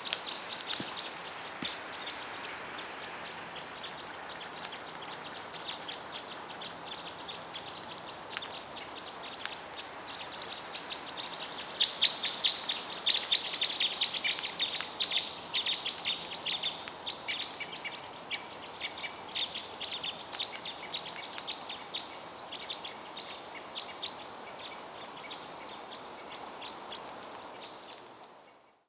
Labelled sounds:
Red Crossbill (Loxia curvirostra)